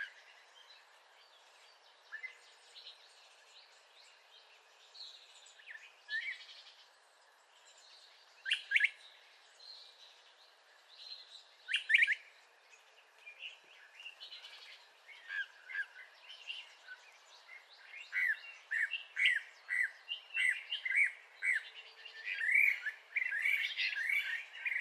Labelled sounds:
Brown-crested Flycatcher (Myiarchus tyrannulus)
- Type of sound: call